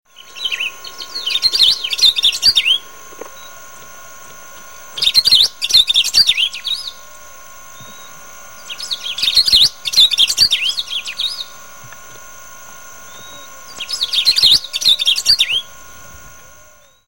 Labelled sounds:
Black-throated Saltator (Saltatricula atricollis)
- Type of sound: song
- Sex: male
- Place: Bonito, Mato Grosso do Sul State, Brazil
- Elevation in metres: 500
- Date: 1990-07-01 11:00